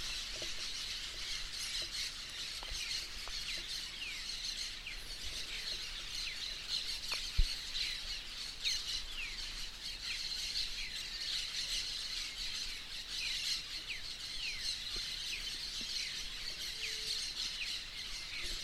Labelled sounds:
Streaked Saltator (Saltator striatipectus)
- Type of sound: song